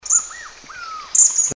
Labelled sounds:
Vernal Hanging Parrot (Loriculus vernalis)
- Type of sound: flight call
- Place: Nameri National Park, Assam, India
- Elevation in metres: 190
- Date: 2012-11-27 11:00
- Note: two birds seen in flight over our heads